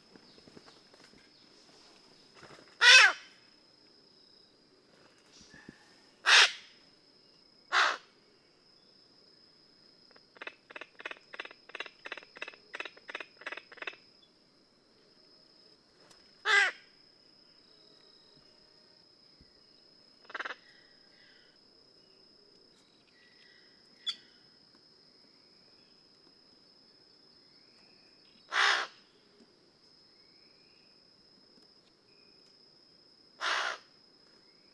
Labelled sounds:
Western Parotia (Parotia sefilata)
- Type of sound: call